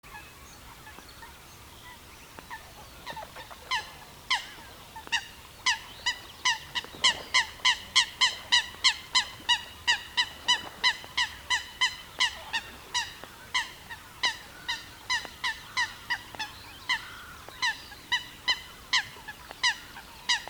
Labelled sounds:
Eurasian Coot (Fulica atra)
- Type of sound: call, song
- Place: Priyutnoye, Priyutnenskiy rayon, Respublika Kalmykiya, Russian Federation
- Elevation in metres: 20
- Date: 2017-04-14 06:00